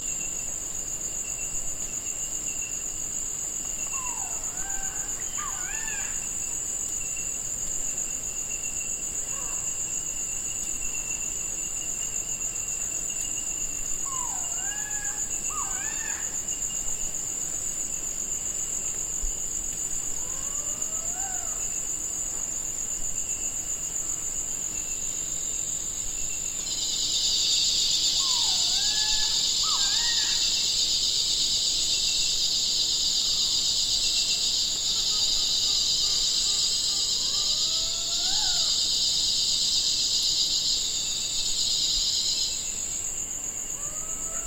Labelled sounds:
White-crested Hornbill (Horizocerus albocristatus)
- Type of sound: song
- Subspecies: albocristatus
- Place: Parc National de la Forêt de Taï, Ivory Coast
- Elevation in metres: 130
- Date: 2015-03-04 11:30